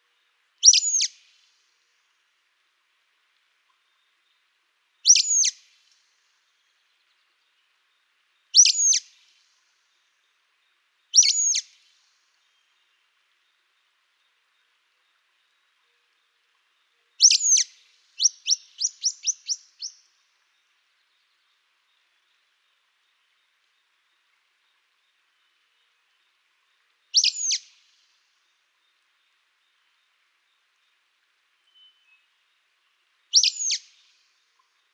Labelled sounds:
Sulphur-bellied Flycatcher (Myiodynastes luteiventris)